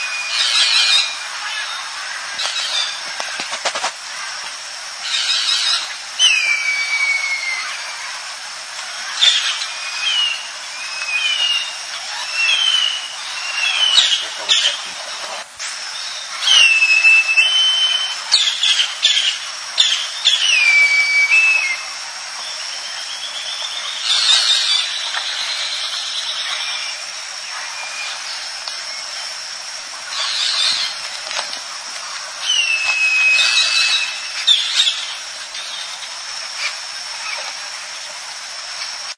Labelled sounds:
Slate-colored Hawk (Buteogallus schistaceus)
- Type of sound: song